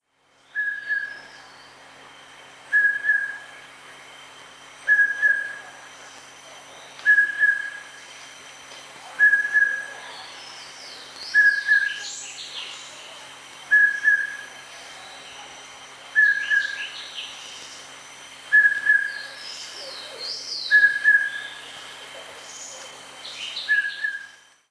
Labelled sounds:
Moustached Hawk-Cuckoo (Hierococcyx vagans)
- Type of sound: song
- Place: Taman Negara National Park, Malaysia
- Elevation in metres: 110
- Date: 1988-02-23 12:00